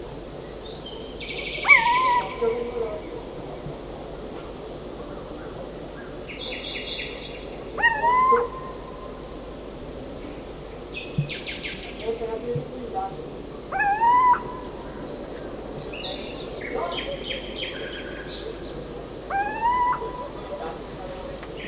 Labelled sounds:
Little Owl (Athene noctua)
- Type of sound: call